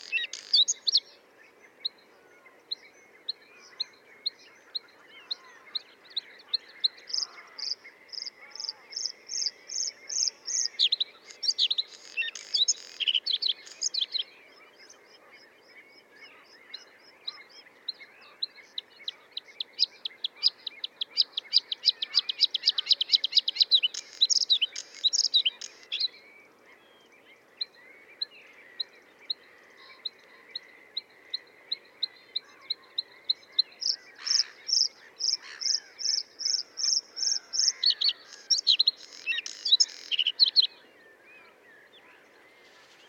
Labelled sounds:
Bluethroat (Luscinia svecica)
- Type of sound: song
- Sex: male
- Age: adult
- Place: Arrondissement des Sables-d'Olonne (near Noirmoutier-en-l'Île), Vendée, Pays de la Loire, France
- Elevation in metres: 0
- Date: 2022-04-14 06:00
- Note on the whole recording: Dodotronic stereo parabolic mic (2xAOM-5024L) + Tascam DR05X